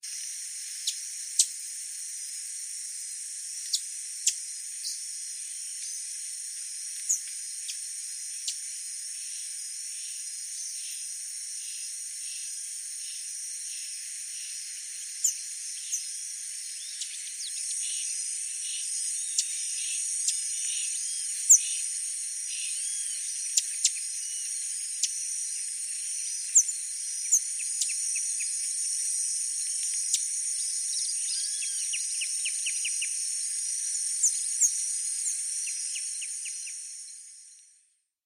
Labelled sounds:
Chestnut-vented Conebill (Conirostrum speciosum)
- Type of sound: call
- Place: Reserva Ecológica de Guapi Açu (REGUA), RJ, Brazil
- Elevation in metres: 30
- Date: 2015-11-26 17:25